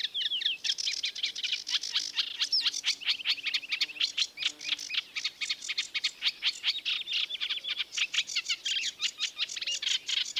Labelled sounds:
Eurasian Reed Warbler (Acrocephalus scirpaceus)
- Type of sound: song